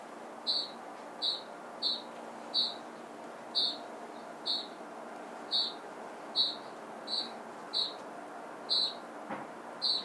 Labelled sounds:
Canyon Wren (Catherpes mexicanus)
- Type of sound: call
- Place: East Loma Alta Drive, Altadena, Los Angeles County, California, United States
- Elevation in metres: 460
- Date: 2019-10-12 10:26
- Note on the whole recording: Recorded in a garage while the bird was foraging underneath cars. Recorded at a range of about 5 meters. Equipment: Sony PCM-M10 recoder and a Sennheiser ME67